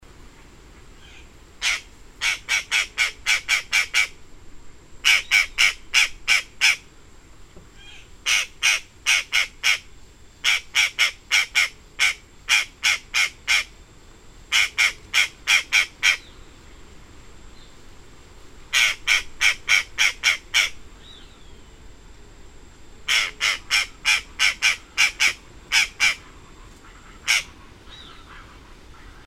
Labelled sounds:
Purplish Jay (Cyanocorax cyanomelas)
- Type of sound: call
- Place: Passo do Lontra, Pantanal de Miranda, MS, Brazil
- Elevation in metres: 90
- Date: 2000-01-17 10:05